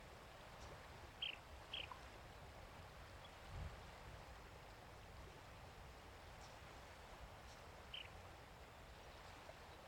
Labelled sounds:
Collared Plover (Charadrius collaris)
- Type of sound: call
- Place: Santa Ana, Federación, Entre Ríos, Argentina
- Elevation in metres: 30
- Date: 2023-03-26 08:30